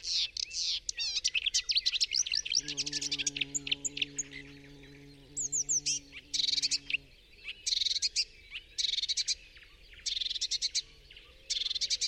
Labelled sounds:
Marsh Warbler (Acrocephalus palustris)
- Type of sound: song